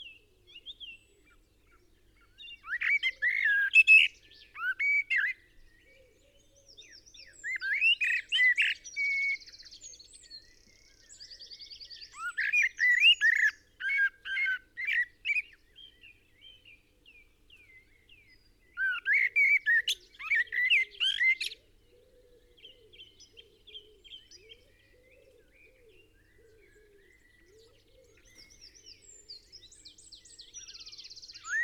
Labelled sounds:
Common Blackbird (Turdus merula)
- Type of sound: song
- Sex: male
- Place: Ryedale District (near Helperthorpe), North Yorkshire, England, United Kingdom
- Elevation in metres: 80
- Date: 2013-06-19 04:41
- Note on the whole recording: Blackbird song soundscape ... not filtered ... pair of open lavalier mics on the end of a fishing landing net pole